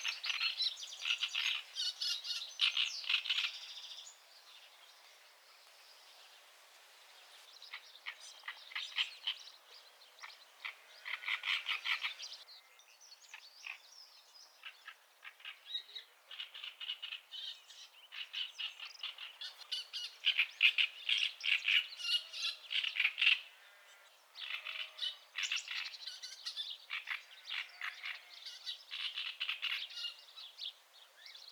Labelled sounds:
Great Reed Warbler (Acrocephalus arundinaceus)
- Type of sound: song